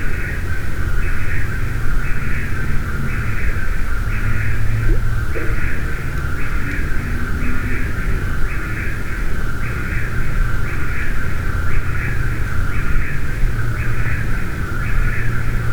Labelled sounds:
Eastern Whip-poor-will (Antrostomus vociferus)